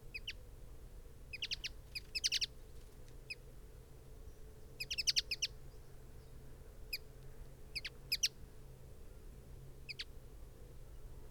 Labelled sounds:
Common Linnet (Linaria cannabina)